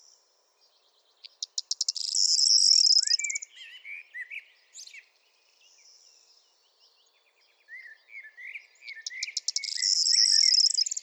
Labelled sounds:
Corn Bunting (Emberiza calandra)
- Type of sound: song
- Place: Arrondissement de Prades (near Arboussols), Pyrénées-Orientales, Occitanie, Marcevol, France
- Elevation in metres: 600
- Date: 2022-05-11 06:59